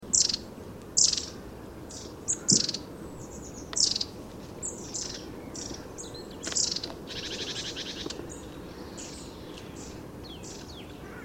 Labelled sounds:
Long-tailed Tit (Aegithalos caudatus)
- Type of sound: call, flight call
- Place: Joyeux, Ain, Auvergne-Rhône-Alpes, France
- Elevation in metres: 280
- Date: 2019-11-09 09:00